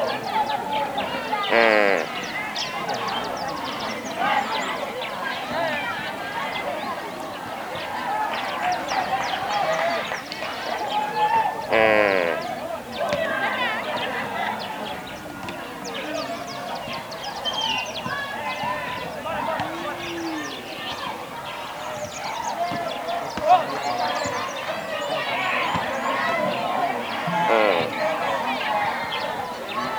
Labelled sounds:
Lesser Flamingo (Phoeniconaias minor)
- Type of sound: call
- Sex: female, male
- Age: adult
- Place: North Karachuonyo (near Kendu Bay), East Karachuonyo, Homa Bay County, Kenya
- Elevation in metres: 1200
- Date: 2023-05-30 16:30